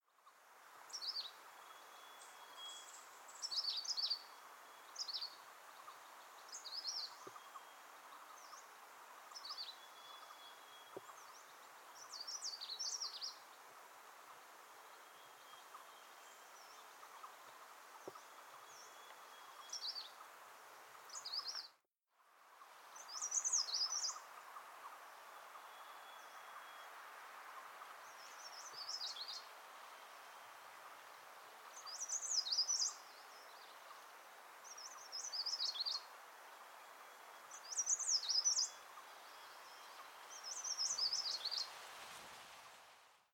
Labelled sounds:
Kloss's Leaf Warbler (Phylloscopus ogilviegranti)
- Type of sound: call, song
- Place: Road above Da Tien restaurant, Vietnam
- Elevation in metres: 1400
- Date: 2019-12-31 08:30
- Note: Apparent (call?) and then song of bird chasing another in roadside trees. Not clear if second individual a rival or (potential) mate. High pass filter at 1000Hz/12db applied to reduce background wind hum; two cuts of same individual taken in quick succession